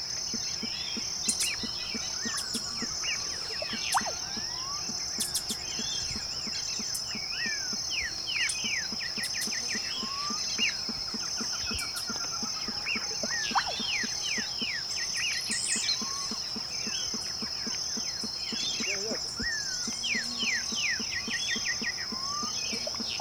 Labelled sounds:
Paint-billed Crake (Neocrex erythrops)
- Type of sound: call